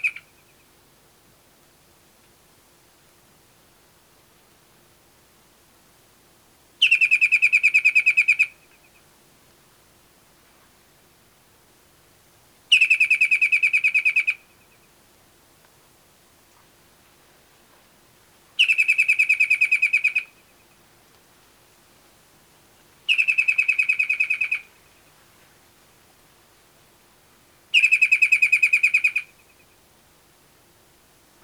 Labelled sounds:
Equatorial Antpitta (Grallaria saturata)
- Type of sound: alarm call